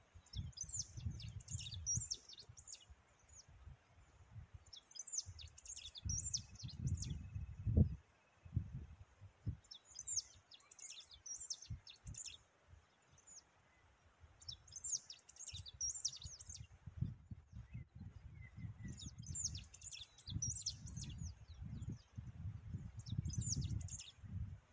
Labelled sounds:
Pampa Finch (Embernagra platensis)
- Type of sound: song
- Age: adult
- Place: Ubajay, Colón Department, Entre Rios, Argentina
- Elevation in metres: 30
- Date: 2021-09-20 10:00